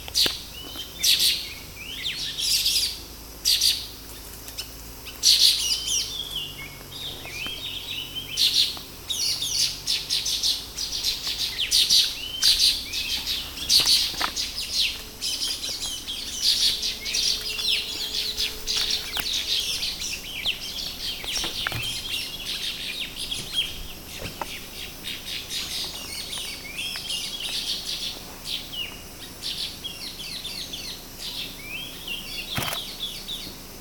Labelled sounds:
Sultan Tit (Melanochlora sultanea)
- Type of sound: call
- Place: Base of Old road to Fraser's Hill. The Gap, Pahang, Malaysia
- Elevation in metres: 1200
- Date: 2019-06-05 09:00